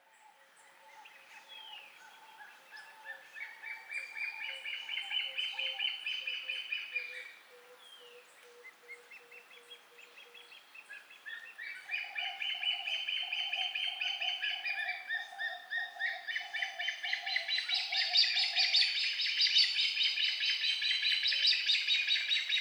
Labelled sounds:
African Pied Hornbill (Lophoceros fasciatus)
- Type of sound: call
- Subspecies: semifasciatus
- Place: Djibelor, Ziguinchor, Casamance, Senegal
- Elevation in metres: 30
- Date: 2019-01-17 11:30